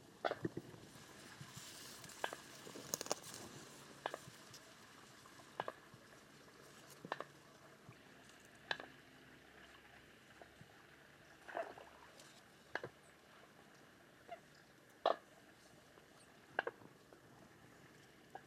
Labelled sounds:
American Coot (Fulica americana)
- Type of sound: call